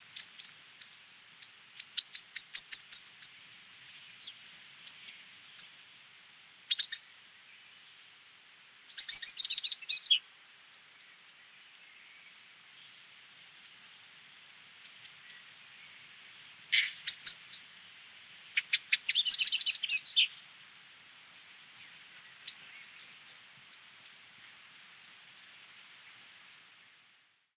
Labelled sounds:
Common Blackbird (Turdus merula)
- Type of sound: call
- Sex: male
- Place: Lufra Hotel, Eaglehawk Neck, Tasmania, Australia
- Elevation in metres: 30
- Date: 2017-08-20 18:00